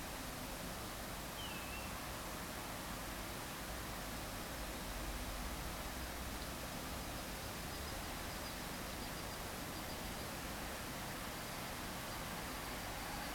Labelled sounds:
Grey Plover (Pluvialis squatarola)
- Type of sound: call, flight call, nocturnal flight call
- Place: Rochefort, Charente-Maritime, Nouvelle-Aquitaine, France
- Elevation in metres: 10
- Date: 2023-11-16 21:11